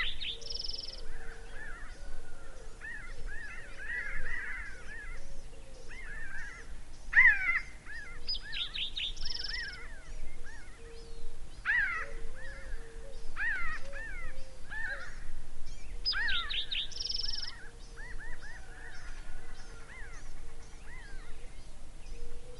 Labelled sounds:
Pinyon Jay (Gymnorhinus cyanocephalus)
- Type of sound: song